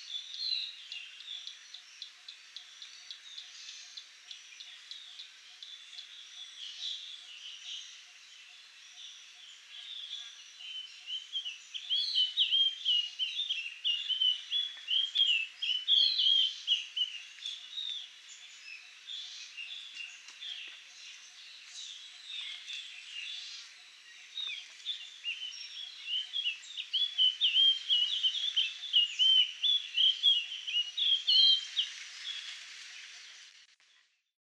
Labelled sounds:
Nilgiri Flycatcher (Eumyias albicaudatus)
- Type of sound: song